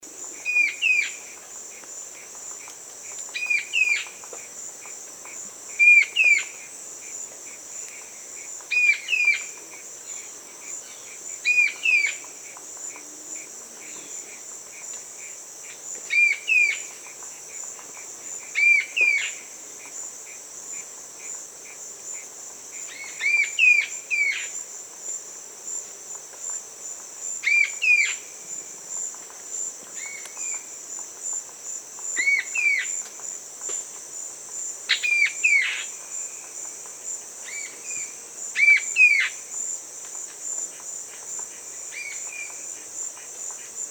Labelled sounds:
Peruvian Warbling Antbird (Hypocnemis peruviana)
- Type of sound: call
- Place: Humaitá, AM. Sítio Boa Fé, Brazil
- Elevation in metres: 60
- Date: 2003-03-31 11:32
- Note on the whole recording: terra firme forest - calls by two birds